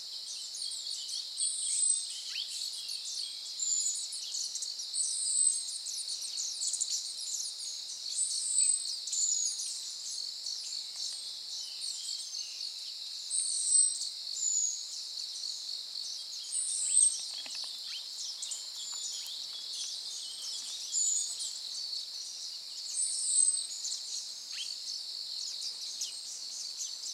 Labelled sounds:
Long-tailed Bush Warbler (Locustella caudata)
- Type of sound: song